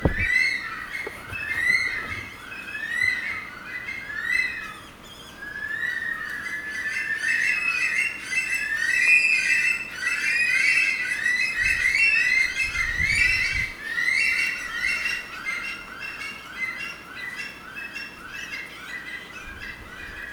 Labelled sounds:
Bush Stone-curlew (Burhinus grallarius)
- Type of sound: call, song
- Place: Belgian Gardens, Townsville City, Queensland, Australia
- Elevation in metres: 10
- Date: 2019-12-05 06:30